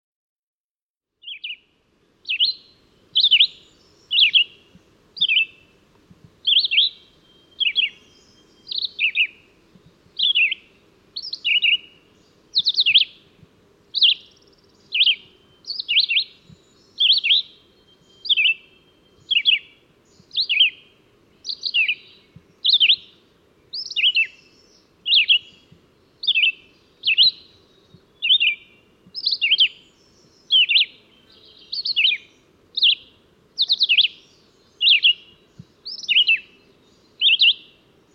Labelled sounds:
Red-eyed Vireo (Vireo olivaceus)
- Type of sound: song
- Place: Brassey Road, British Columbia, Canada
- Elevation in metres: 850
- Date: 2018-06-17 09:30